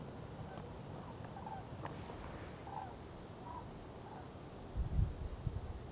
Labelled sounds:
Common Crane (Grus grus)
- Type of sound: flight call
- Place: Lypytsi, Mykolaivs'kyi district, L'vivs'ka oblast, Ukraine
- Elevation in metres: 260
- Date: 2023-10-05 16:30